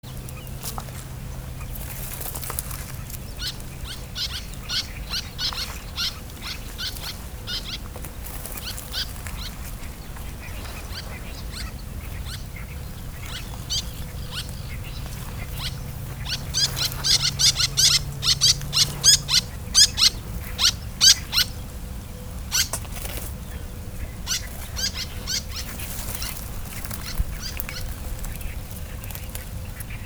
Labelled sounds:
Little Tern (Sternula albifrons)
- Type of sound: flight call
- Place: Karaulbazar District, Bukhara Province, Uzbekistan
- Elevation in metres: 220
- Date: 2014-05-08 09:00